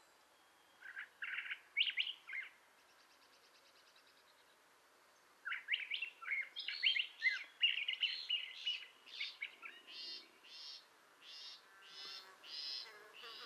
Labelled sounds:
Curve-billed Thrasher (Toxostoma curvirostre)
- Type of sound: song